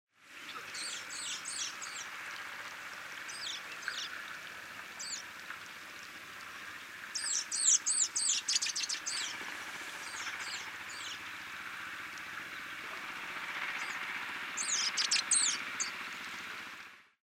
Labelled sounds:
Plain Mountain Finch (Leucosticte nemoricola)
- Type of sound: call
- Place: Er La pass, Qinghai, China
- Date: 2019-07-11 10:00